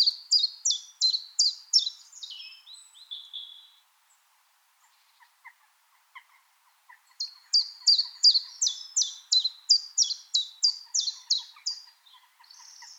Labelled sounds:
Common Chiffchaff (Phylloscopus collybita)
- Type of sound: song